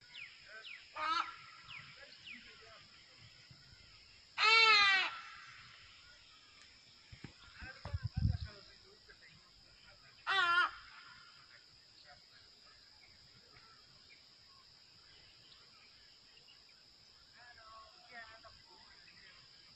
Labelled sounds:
Hadada Ibis (Bostrychia hagedash)
- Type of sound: call
- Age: adult
- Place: Mandegee farm, oloitoktok, Kenya
- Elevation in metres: 1500
- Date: 2020-11-03 08:11